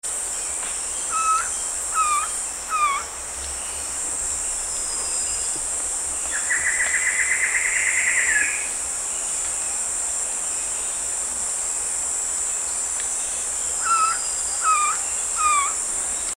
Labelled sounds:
Black-throated Trogon (Trogon rufus)
- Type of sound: song
- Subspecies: tenellus
- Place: Bosque del Rio Tigre Lodge, Osa Peninsula, Costa Rica
- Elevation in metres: 100
- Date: 2012-07-02
- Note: female calling from vine overhanging the trail